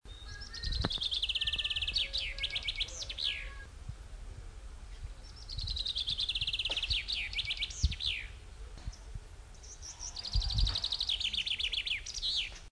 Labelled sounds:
Common Chaffinch (Fringilla coelebs)
- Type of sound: song
- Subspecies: coelebs
- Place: Shatsk, Volhynia region, Ukraine
- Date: 2006-06-16 17:29